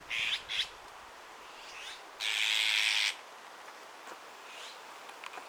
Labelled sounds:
Azure-winged Magpie (Cyanopica cyanus)
- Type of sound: call
- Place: Achiutuin dugang, Orkhon, Bulgan, Mongolia
- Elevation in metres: 1100
- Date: 2021-06-17 02:30